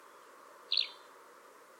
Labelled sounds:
Eurasian Skylark (Alauda arvensis)
- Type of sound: flight call, nocturnal flight call
- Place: Great Britain (near Appleton Thorn), Warrington, England, United Kingdom
- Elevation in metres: 70
- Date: 2020-09-12 02:30
- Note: Nocmig recording in garden (Zoom H4n Pro / Primo EM172 mic with parabolic reflector)